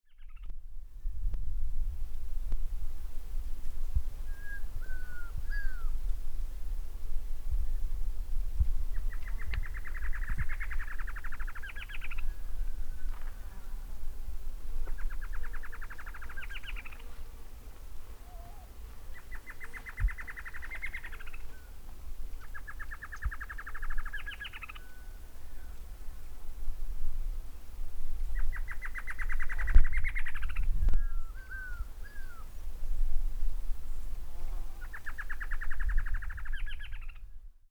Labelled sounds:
Chapman's Antshrike (Thamnophilus zarumae)
- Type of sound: song
- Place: 5km west of Abra Porculla, Lambayeque, Peru
- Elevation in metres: 1750
- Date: 2008-10-16 10:00